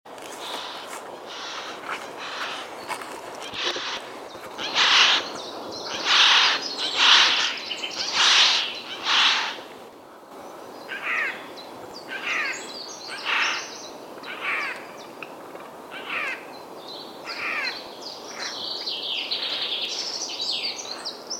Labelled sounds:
Eurasian Jay (Garrulus glandarius)
- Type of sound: call, flight call
- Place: Siebentischwald, Augsburg, Bavarian Swabia, Bavaria, Germany
- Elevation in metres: 500
- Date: 2014-03-30 09:30
- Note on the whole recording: in mixed forest -- typical "spring-sound" from 'flock of Garrulus glandarius'